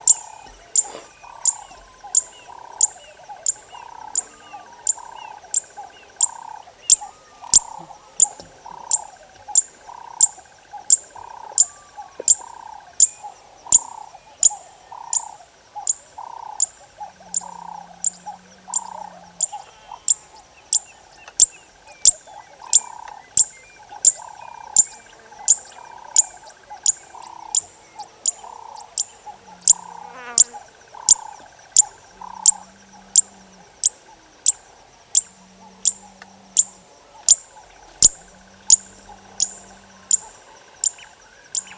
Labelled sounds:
Zitting Cisticola (Cisticola juncidis)
- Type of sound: flight call
- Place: Zaagkuildrift road to Kgomo-Kgomo, Gauteng, South Africa
- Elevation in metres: 1000
- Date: 2021-02-24 17:30
- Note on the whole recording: Cattle calling in background